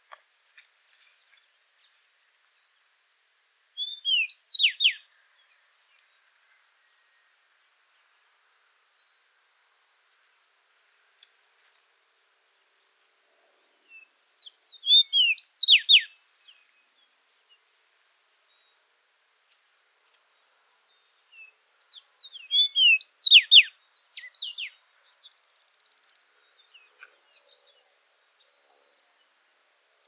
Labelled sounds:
Happy Wren (Pheugopedius felix)
- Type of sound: song
- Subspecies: sonorae
- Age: adult
- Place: Topolobampo, Ahome, Sinaloa, Mexico
- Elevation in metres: 40
- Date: 2020-04-08 07:00